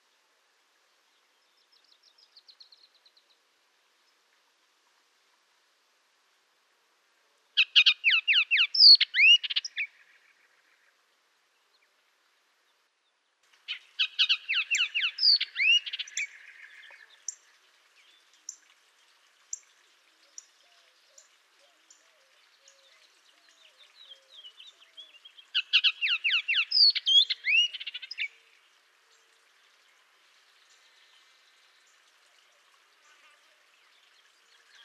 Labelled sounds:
Bullock's Oriole (Icterus bullockii)
- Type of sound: song